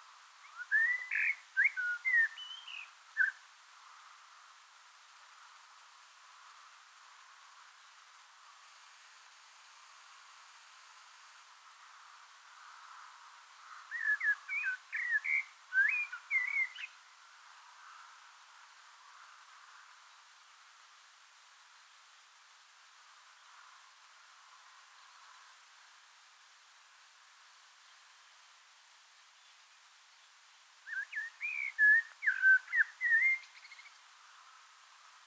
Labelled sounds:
Common Blackbird (Turdus merula)
- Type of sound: song